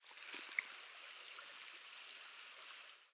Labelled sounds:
White-throated Dipper (Cinclus cinclus)
- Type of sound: flight call
- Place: Kihelkonna-Liiva, Saaremaa Parish, Saare maakond, Estonia
- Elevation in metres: 20
- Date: 2021-01-17 09:00